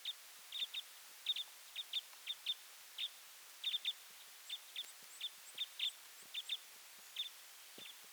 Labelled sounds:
Red Crossbill (Loxia curvirostra)
- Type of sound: flight call
- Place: Bellefontaine, Jura, Bourgogne-Franche-Comté, France
- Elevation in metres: 1200
- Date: 2021-01-01 08:00